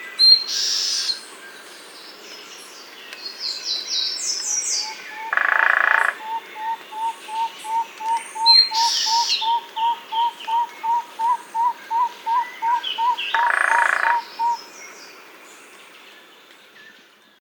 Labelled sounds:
Spotted Bamboowren (Psilorhamphus guttatus)
- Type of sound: song